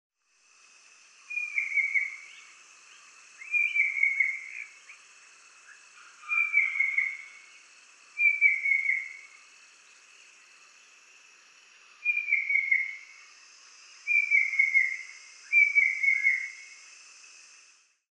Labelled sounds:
Banded Bay Cuckoo (Cacomantis sonneratii)